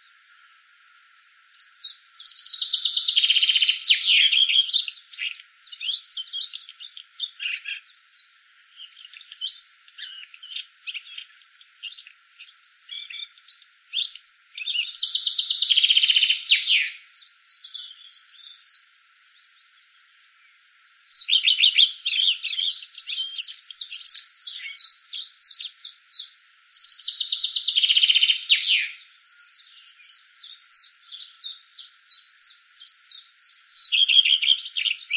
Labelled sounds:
Common Redstart (Phoenicurus phoenicurus)